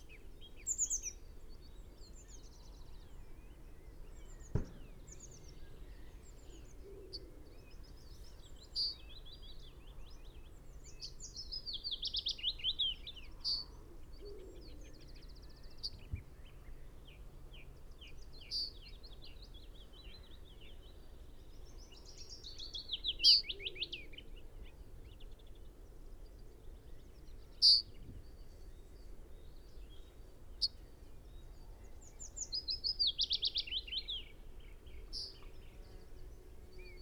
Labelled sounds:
Willow Warbler (Phylloscopus trochilus)
- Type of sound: song